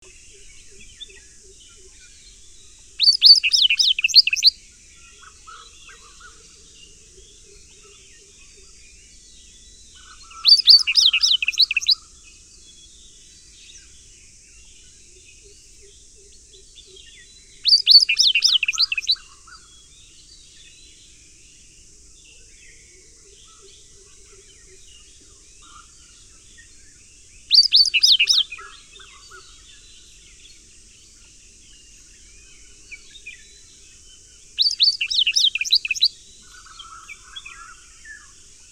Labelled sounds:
White-browed Wagtail (Motacilla maderaspatensis)
- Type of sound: call
- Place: Bondla Wildlife Sanctuary, North Goa, Goa, India
- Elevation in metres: 320
- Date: 2010-05-01 08:00